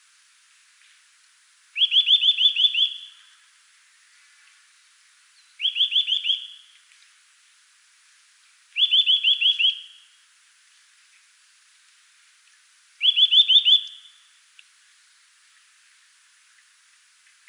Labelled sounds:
Eurasian Nuthatch (Sitta europaea)
- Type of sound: song